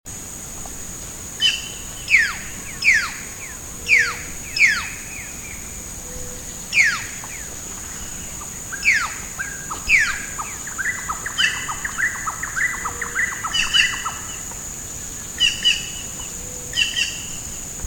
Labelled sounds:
Black-chested Jay (Cyanocorax affinis)